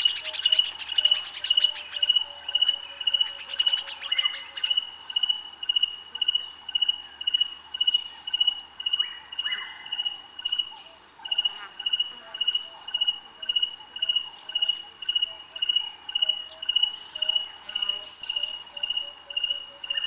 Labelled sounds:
Stierling's Wren-Warbler (Calamonastes stierlingi)
- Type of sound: song